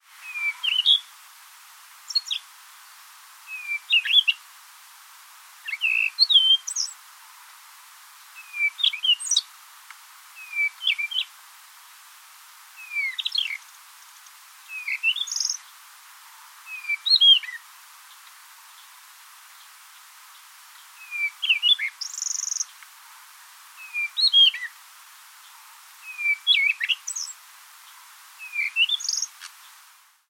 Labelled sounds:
Cape Robin-Chat (Cossypha caffra)
- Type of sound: song
- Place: Port Alfred, Western District, Eastern Cape, South Africa
- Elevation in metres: 0
- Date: 2016-06-20 10:27